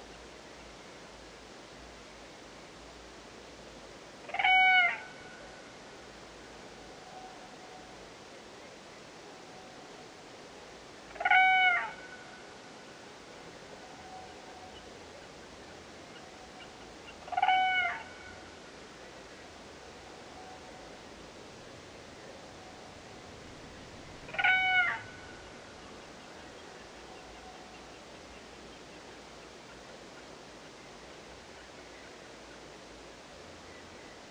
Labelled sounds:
Common Crane (Grus grus)